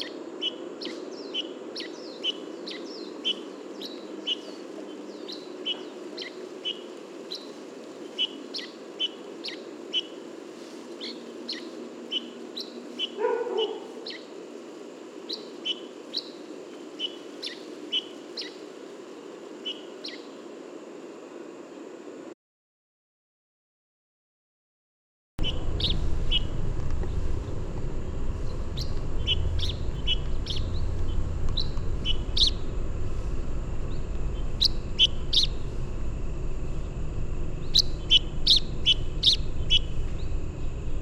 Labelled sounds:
Black Bulbul (Hypsipetes leucocephalus)